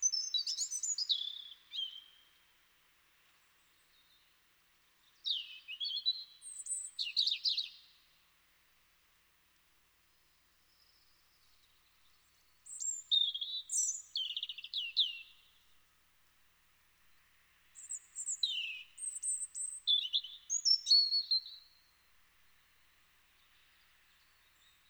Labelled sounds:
European Robin (Erithacus rubecula)